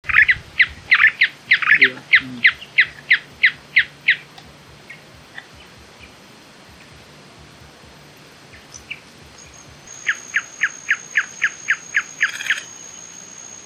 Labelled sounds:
Southern White-fringed Antwren (Formicivora grisea)
- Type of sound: song
- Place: Britânia, Goiás, Brazil
- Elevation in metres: 280
- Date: 2018-05-20 10:08